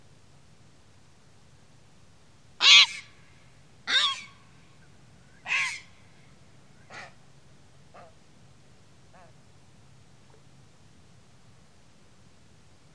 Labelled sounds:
Grey Heron (Ardea cinerea)
- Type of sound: nocturnal flight call
- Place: Ballyvoge, Cork, County Cork, Ireland
- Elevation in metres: 50
- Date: 2022-07-12 02:00